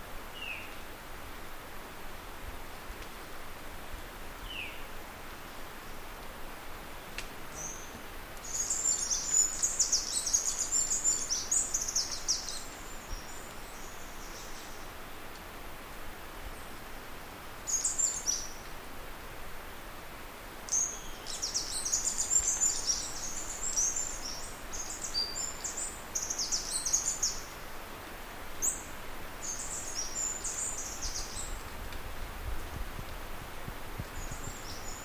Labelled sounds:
Andean Emerald (Uranomitra franciae)
- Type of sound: song